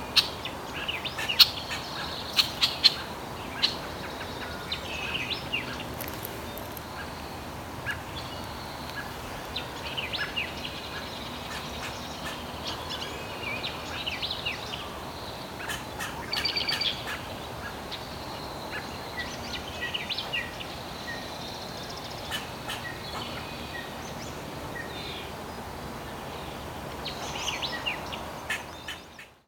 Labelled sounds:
White-eyed Vireo (Vireo griseus)
- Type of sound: song